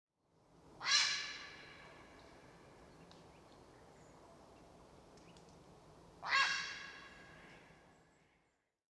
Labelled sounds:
Grey Heron (Ardea cinerea)
- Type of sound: flight call
- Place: Souvigny-de-Touraine, Indre-et-Loire, Centre-Val de Loire, France
- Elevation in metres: 130
- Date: 2022-12-27 10:50
- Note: High-pass filtered. ls5 + stereo clippy em272